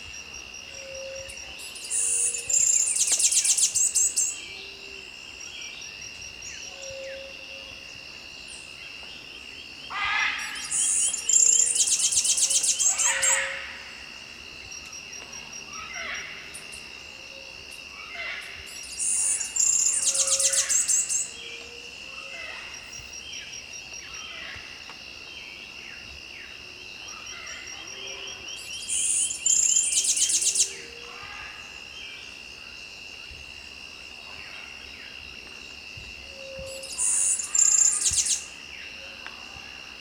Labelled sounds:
Slate-colored Seedeater (Sporophila schistacea)
- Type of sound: song